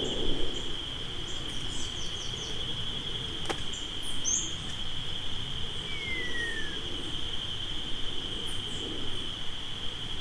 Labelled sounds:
Black-winged Saltator (Saltator atripennis)
- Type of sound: song